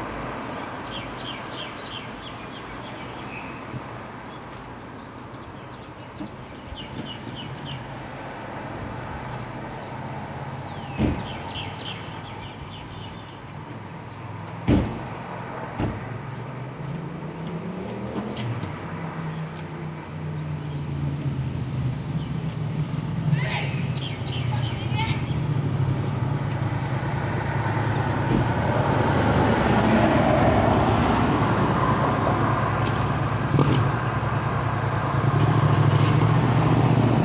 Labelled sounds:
Common Myna (Acridotheres tristis)